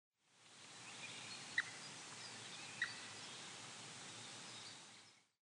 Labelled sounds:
Grey-headed Woodpecker (Picus canus)
- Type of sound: call
- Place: Fågelvägen, Östervåla, Uppland, Sweden
- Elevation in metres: 70
- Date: 2013-04-21 06:55
- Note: Soft 'kjuk' call. Same bird(s) on XC135169 - XC135170